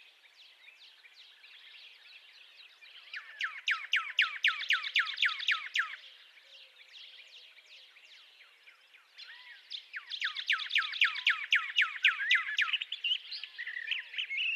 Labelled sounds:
Pyrrhuloxia (Cardinalis sinuatus)
- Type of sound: song